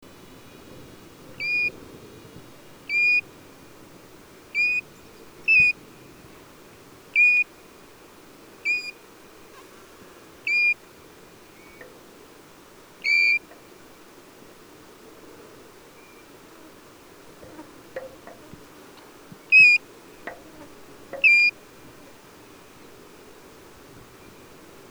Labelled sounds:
European Golden Plover (Pluvialis apricaria)
- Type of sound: alarm call
- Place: Båtsfjord, Finnmark, Norway
- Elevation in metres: 260
- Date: 2004-06-21